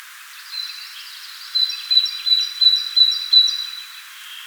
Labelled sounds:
Great Tit (Parus major)
- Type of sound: song
- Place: Baikal Ringing Station, Tankhoy, Irkutsk, Russian Federation
- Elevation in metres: 440
- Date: 2018-06-09 10:07